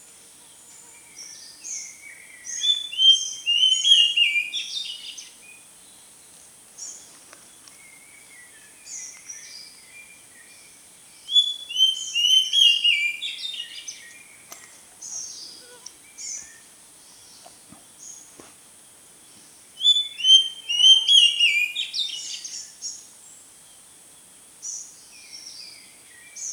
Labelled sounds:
Blue-black Grosbeak (Cyanoloxia cyanoides)
- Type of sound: song
- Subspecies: concreta
- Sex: male
- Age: adult
- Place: Veinticuatro de Febrero, Jesús Carranza, Veracruz, Mexico
- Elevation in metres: 140
- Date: 2023-08-29 10:00